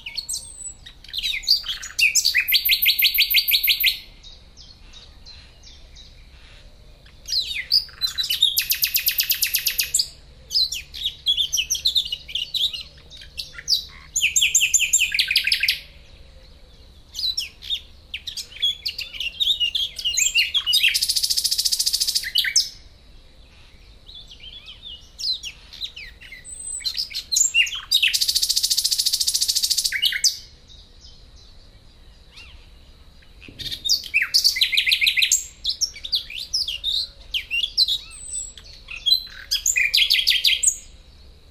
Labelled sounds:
Common Nightingale (Luscinia megarhynchos)
- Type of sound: song